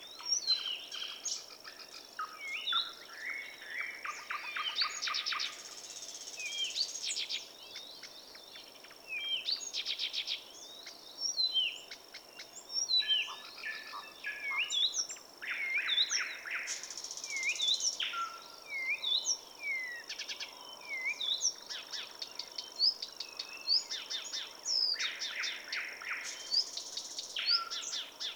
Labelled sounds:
Blyth's Reed Warbler (Acrocephalus dumetorum)